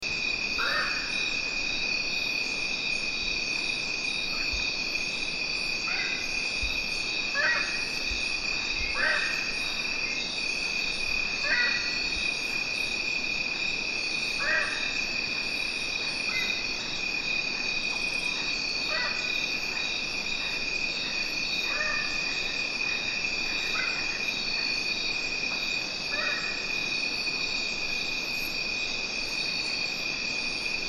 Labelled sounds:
Nankeen Night Heron (Nycticorax caledonicus)
- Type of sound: flight call
- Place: Isabel Island - 500m sw of Tiratonga village, Solomon Islands
- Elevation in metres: 500
- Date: 2015-09-25 19:02